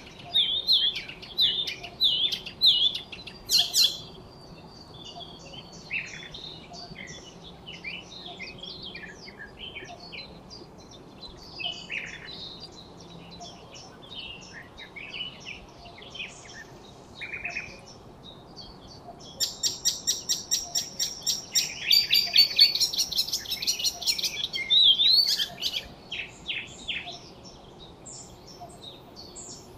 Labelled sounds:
Icterine Warbler (Hippolais icterina)
- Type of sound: song